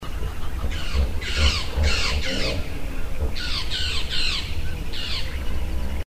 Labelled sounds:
Meves's Starling (Lamprotornis mevesii)
- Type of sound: call
- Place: South Luangwa National Park Wamilombe, Zambia
- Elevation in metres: 510
- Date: 2007-07-13 07:00
- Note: Hippos calling in background